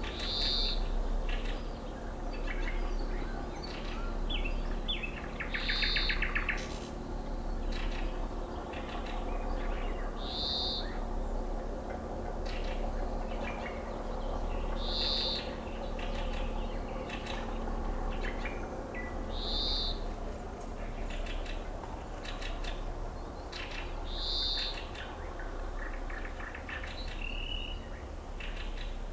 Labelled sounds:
European Greenfinch (Chloris chloris)